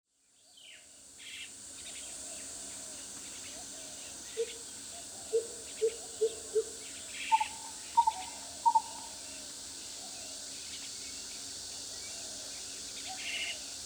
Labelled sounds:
Lesser Coucal (Centropus bengalensis)
- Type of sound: song
- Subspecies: lignator
- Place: Changxing Island, Chongming, Shanghai, China
- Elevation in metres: 0
- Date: 2022-07-22 07:55
- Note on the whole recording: Mic: Rode VideoMic NTG Rec: Tascam DR-100mk3